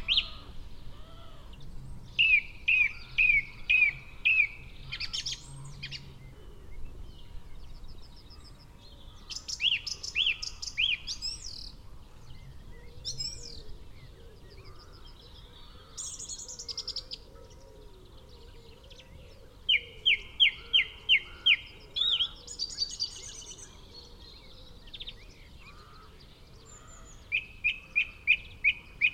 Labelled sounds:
Song Thrush (Turdus philomelos)
- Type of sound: song